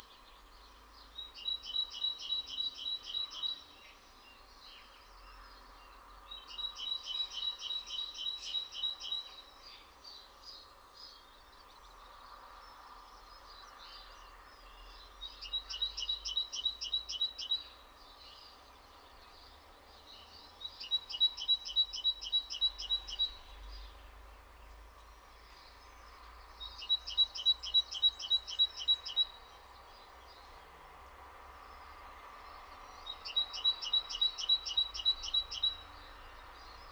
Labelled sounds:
Great Tit (Parus major)
- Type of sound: song
- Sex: male
- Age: adult
- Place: Rosslare Harbour, Wexford, County Wexford, Ireland
- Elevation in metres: 20
- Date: 2024-03-03 07:30